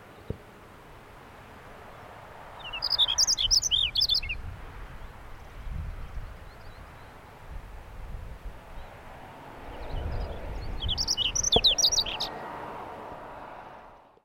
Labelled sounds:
Chinese Rubythroat (Calliope tschebaiewi)
- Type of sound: song